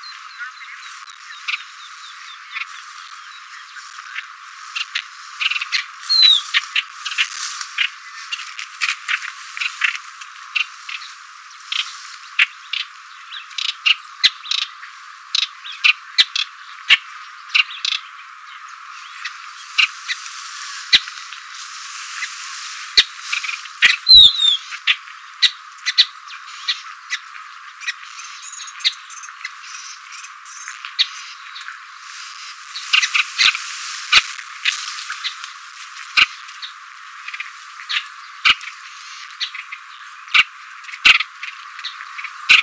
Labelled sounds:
Greyish Baywing (Agelaioides badius)
- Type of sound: song
- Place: Miramar, San Justo, Córdoba, Argentina
- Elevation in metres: 70
- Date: 2004-12-19 10:30